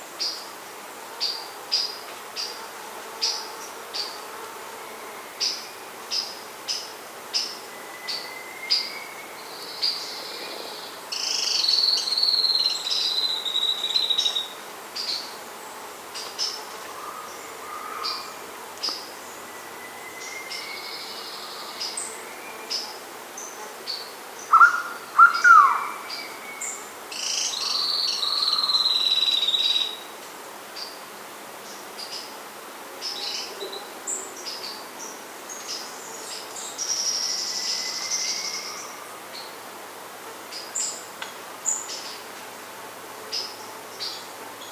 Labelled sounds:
Rufous-breasted Leaftosser (Sclerurus scansor)